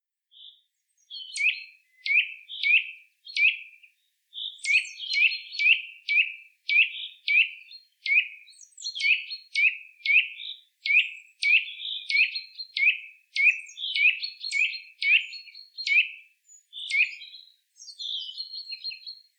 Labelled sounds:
Eurasian Nuthatch (Sitta europaea)
- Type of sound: alarm call, call
- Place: Neubois, Bas-Rhin, Alsace, France
- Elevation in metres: 650
- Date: 2015-04-07 16:28